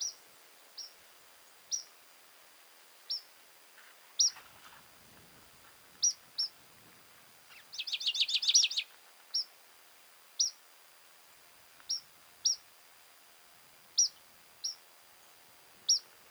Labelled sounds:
Vermilion Flycatcher (Pyrocephalus obscurus)